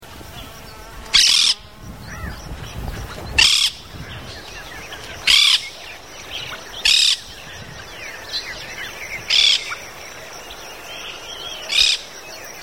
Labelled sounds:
Monk Parakeet (Myiopsitta monachus)
- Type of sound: flight call
- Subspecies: cotorra
- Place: Ibasiriri, Izozog, Santa Cruz, Bolivia
- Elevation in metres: 400
- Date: 1995-02-21 7:30
- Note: Two birds, probably a pair. In an open area, close to sand dunes, near the river